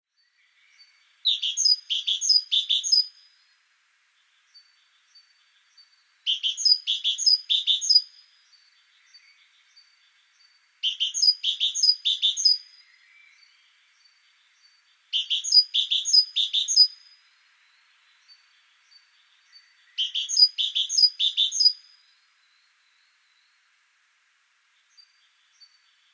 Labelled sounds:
Great Tit (Parus major)